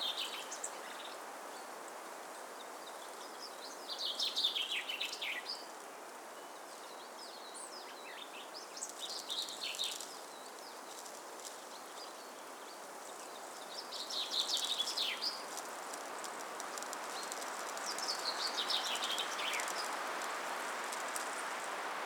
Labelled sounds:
Common Chaffinch (Fringilla coelebs)
- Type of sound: song